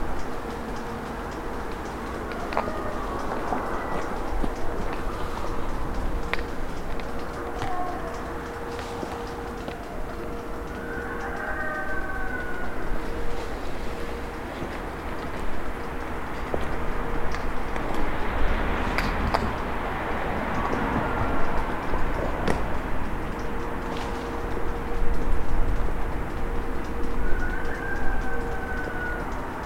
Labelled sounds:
Long-eared Owl (Asio otus)
- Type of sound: babbling
- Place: Marans, Charente-Maritime, Nouvelle-Aquitaine, France
- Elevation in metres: 0
- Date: 2019-12-26 08:00
- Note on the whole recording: Bird babbling when arriving a the dormitory complete record from 7h40 to 8h15